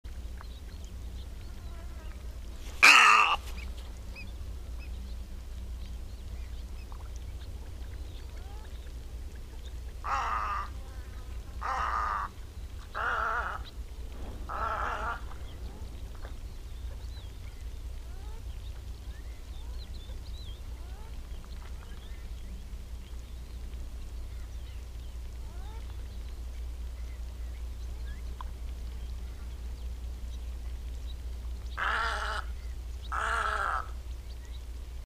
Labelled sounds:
Little Egret (Egretta garzetta)
- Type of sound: call
- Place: salinas de bonanza, sanlúcar de barrameda, cádiz, andalucía, Spain
- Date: 2016-06-18